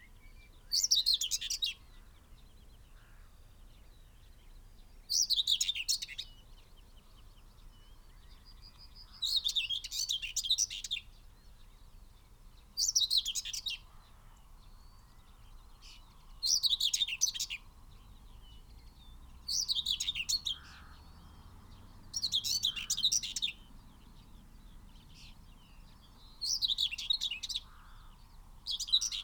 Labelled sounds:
Common Whitethroat (Curruca communis)
- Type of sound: song